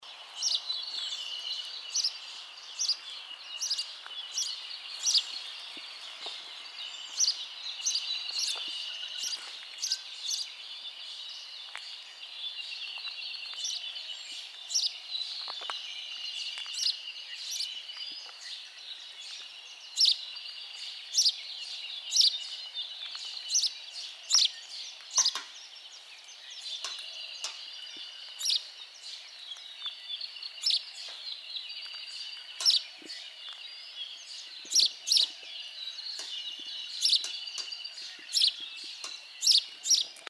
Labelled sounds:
House Sparrow (Passer domesticus)
- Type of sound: call
- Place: Kilauea Lodge, Volcano NP, Hawai'i (Big Island), HA, United States
- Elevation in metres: 1100
- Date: 2014-04-11 06:00